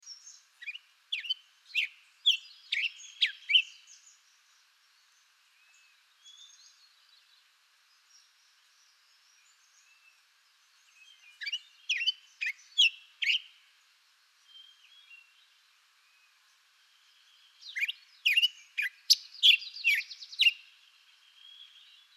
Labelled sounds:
Hepatic Tanager (Piranga hepatica)
- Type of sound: call, song
- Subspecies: hepatica
- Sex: male
- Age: adult
- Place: South Fork Cave Creek Canyon, Chiricahua Mountains, Cochise County, Arizona, United States
- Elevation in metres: 1600
- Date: 2020-04-26 08:08